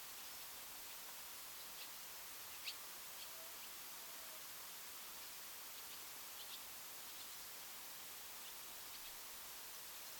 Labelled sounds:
Barn Swallow (Hirundo rustica)
- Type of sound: call, flight call
- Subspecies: rustica
- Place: Ennis, County Clare, Ireland
- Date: 2018-08-18 8:00